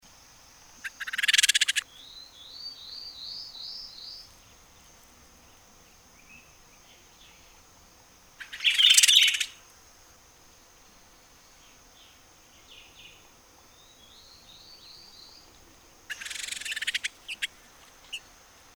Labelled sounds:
Black-whiskered Vireo (Vireo altiloquus)
- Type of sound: call
- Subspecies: barbatulus
- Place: Saddlebunch Key, Monroe Co., Florida, United States
- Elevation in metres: 1
- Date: 2012-05-17 12:30